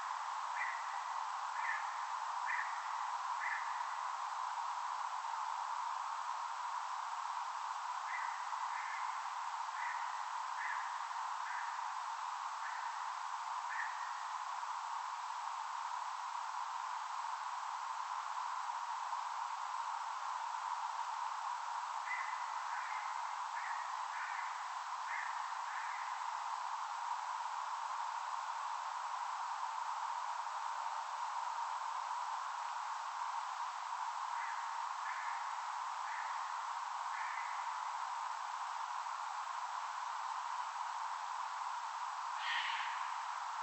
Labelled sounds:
Eurasian Jay (Garrulus glandarius)
- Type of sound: call